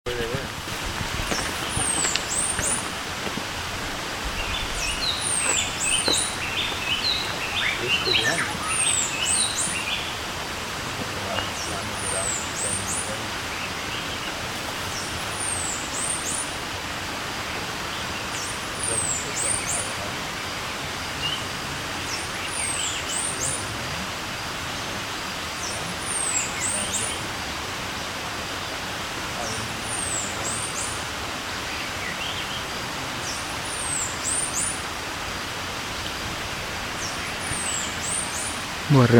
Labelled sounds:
Grey-browed Brushfinch (Arremon assimilis)
- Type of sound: song
- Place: Libano, Colombia
- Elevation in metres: 1800
- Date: 2011-04-05 08:00